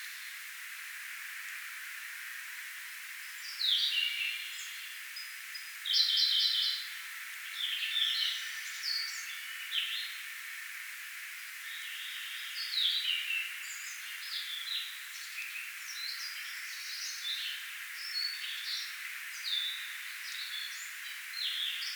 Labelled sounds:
Siberian Blue Robin (Larvivora cyane)
- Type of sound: song